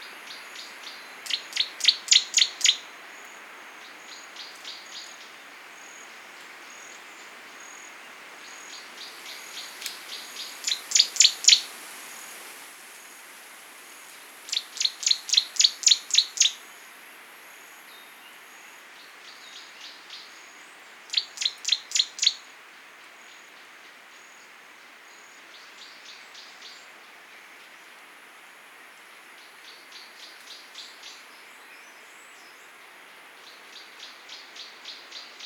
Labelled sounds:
Green-backed Camaroptera (Camaroptera brachyura)
- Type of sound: song